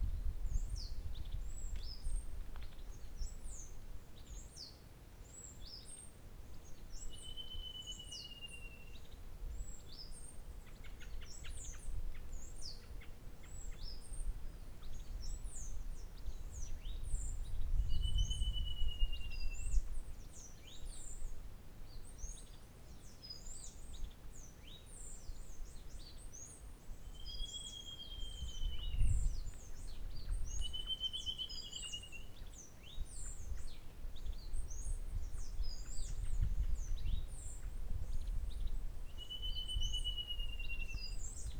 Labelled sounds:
Slaty-crowned Antpitta (Grallaricula nana)